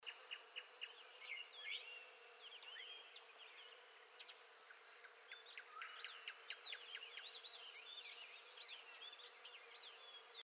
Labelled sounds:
Yellow-olive Flatbill (Tolmomyias sulphurescens)
- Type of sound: call
- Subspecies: aequatorialis
- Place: Quebrada Frejolillo, Lambayeque, Peru
- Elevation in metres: 600
- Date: 2010-01-10 08:30